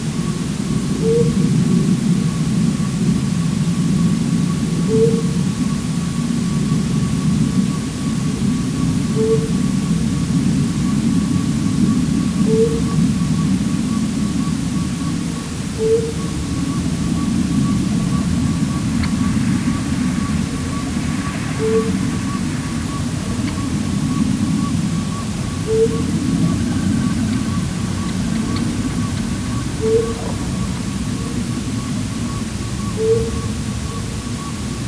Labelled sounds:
Flammulated Owl (Psiloscops flammeolus)
- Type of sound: song
- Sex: male
- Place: Angeles Crest Highway, Cedar Spring Gate, San Gabriel Mountains, Los Angeles County, California, United States
- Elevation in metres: 2000
- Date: 2018-05-08 22:05
- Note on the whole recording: Hoots from two male flammulated owls (one in the foreground and the other in the background) and toots from a northern saw-whet owl (also in the background). All vocalizations spontaneous. Recorded in an open forest with Jeffrey pine, white fir, sugar pine, and canyon live oak. Equipment: Sony PCM-M10 recorder, Sennheiser ME62 microphone, and a Telinga 0.56 m parabolic dish mounted on a tripod. Edits: trimmed and normalized to -3 dB